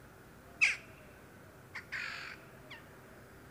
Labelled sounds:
Western Jackdaw (Coloeus monedula)
- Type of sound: call
- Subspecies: spermologus
- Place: IJsselstein, IJsselstein, Utrecht, Netherlands
- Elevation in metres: 0
- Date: 2020-05-27 05:33